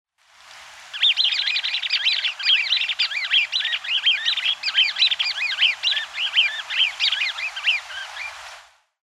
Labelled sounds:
Chapada Flycatcher (Guyramemua affine)
- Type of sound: song
- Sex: female, male
- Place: São Domingos, Goiás, Brazil
- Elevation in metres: 850
- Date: 2019-09-12 09:00